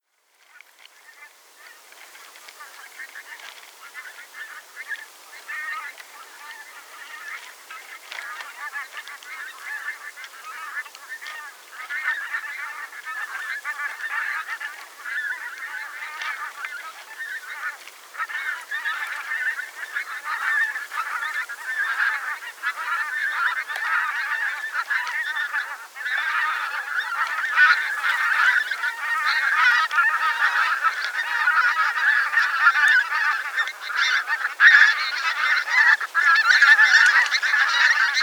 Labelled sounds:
Pink-footed Goose (Anser brachyrhynchus)
- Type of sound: flight call
- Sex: female, male
- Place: Bergen aan Zee, Bergen, Noord-Holland, Netherlands
- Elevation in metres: 10
- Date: 2018-03-04 12:30
- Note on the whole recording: Flock of about 240 individuals